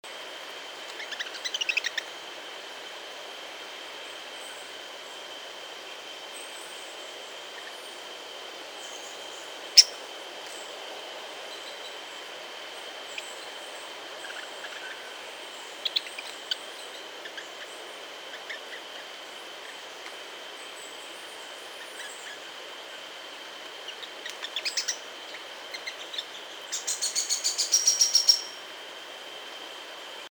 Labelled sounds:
Buff-fronted Foliage-gleaner (Dendroma rufa)
- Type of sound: call, song
- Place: Serra da Bocaina State Park. Parati-Cunha road, Brazil
- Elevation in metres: 750
- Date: 2003-01-02 06:40
- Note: humid forest - calls and one song by 3-4 individuals moving about rapidly in low canopy beside road